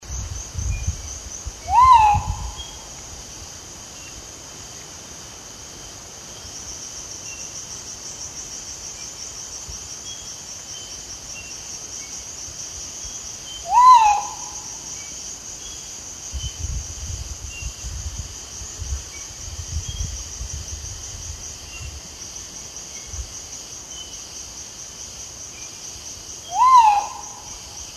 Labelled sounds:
Trumpet Manucode (Phonygammus keraudrenii)
- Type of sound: call
- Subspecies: purpureoviolaceus
- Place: Varirata National Park, National Capital District, Papua New Guinea
- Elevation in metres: 750
- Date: 2007-01-02 17:15
- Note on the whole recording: Spreading wings and lifting and half spreading the tail with each call. Tape ref. B 196-205, -215, 232-239. Thanks to Phil Gregory for id